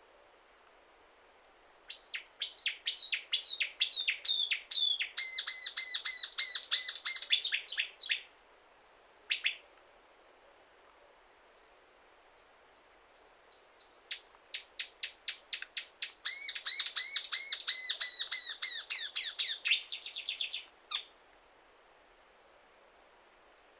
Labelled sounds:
Marsh Warbler (Acrocephalus palustris)
- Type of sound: song